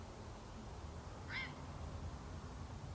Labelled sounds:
Grey Heron (Ardea cinerea)
- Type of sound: flight call, nocturnal flight call
- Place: Bidasoaldea (near Hondarribia), Gipuzkoa, Euskadi, Spain
- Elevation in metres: 10
- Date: 2021-04-27 23:30